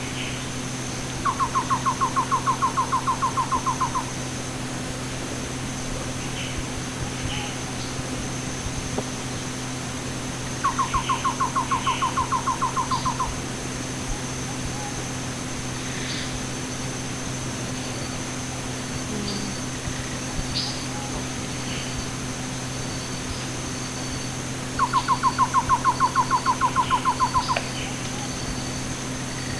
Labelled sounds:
Cocha Antshrike (Thamnophilus praecox)
- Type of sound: song
- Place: La Selva Lodge, Sucumbios/Napo, Ecuador
- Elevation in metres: 230
- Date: 1991-02-12